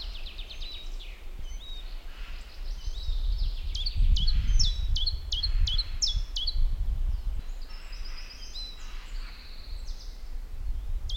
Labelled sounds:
Common Chiffchaff (Phylloscopus collybita)
- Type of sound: song